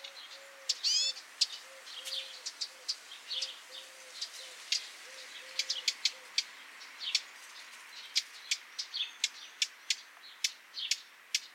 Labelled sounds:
Lesser Whitethroat (Curruca curruca)